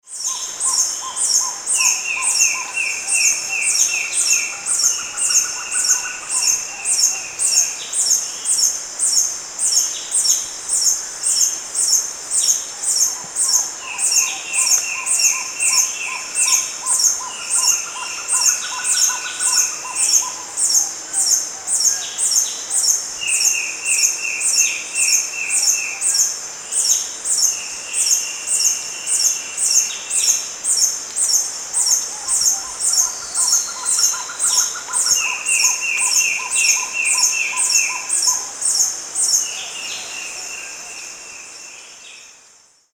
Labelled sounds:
Great-billed Hermit (Phaethornis malaris)
- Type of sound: song
- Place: Roura, Cacao, French Guiana
- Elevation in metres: 30
- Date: 2010-07-07 06:30